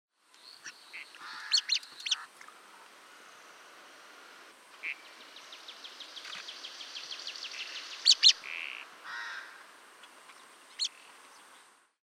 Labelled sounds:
Blue Swallow (Hirundo atrocaerulea)
- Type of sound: call
- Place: Plains around Chelinda, Nyika NP, Malawi
- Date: 2017-12-09 15:30
- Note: Calls of a pair in flight